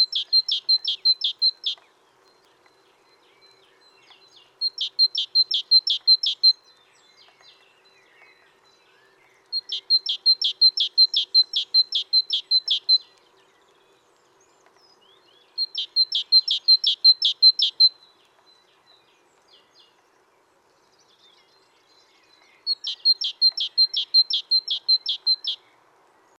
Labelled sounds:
Great Tit (Parus major)
- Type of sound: song